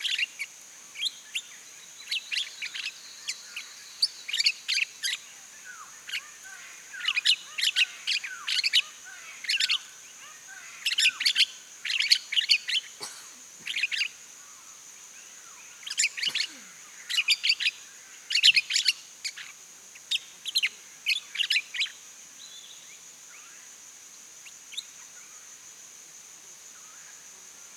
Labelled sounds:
Golden-shouldered Parrot (Psephotellus chrysopterygius)
- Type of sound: song